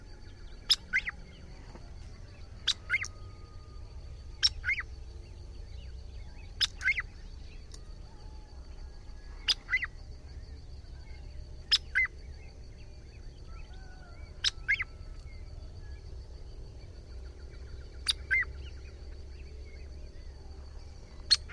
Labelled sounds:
Groove-billed Ani (Crotophaga sulcirostris)
- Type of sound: song
- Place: Presa de los carros, Chietla, Puebla, Mexico
- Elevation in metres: 1100
- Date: 2016-07-14 09:30